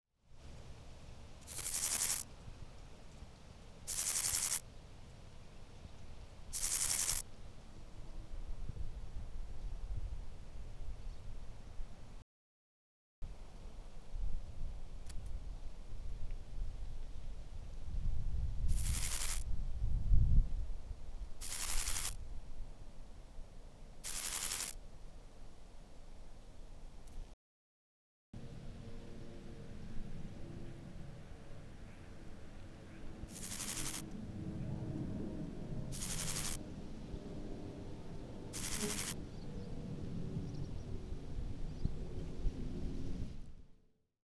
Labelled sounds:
Iberian Field Grasshopper (Chorthippus jacobsi)
- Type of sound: calling song
- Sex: male
- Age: adult
- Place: P.N. Serra de Collserola El Barcelonès (near Barcelona), Barcelona, Catalonia, Spain
- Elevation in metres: 440
- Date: 1997-09-16 12:00
- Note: If unsung, windy or noisy fragments are eliminated, they are marked with silence 1s. Level increased by 12dB, no equalisation. ID by Josep M. Olmo